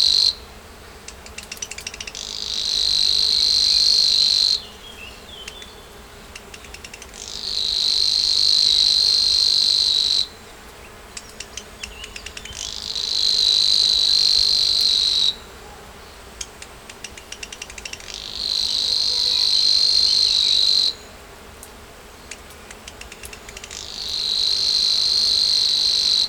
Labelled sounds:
Savi's Warbler (Locustella luscinioides)
- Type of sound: song